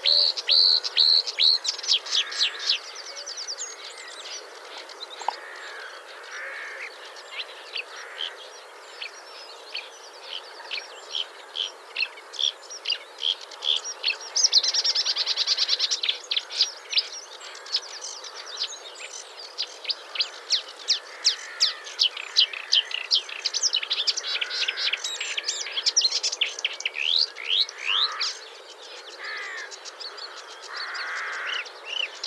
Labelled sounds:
Marsh Warbler (Acrocephalus palustris)
- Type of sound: song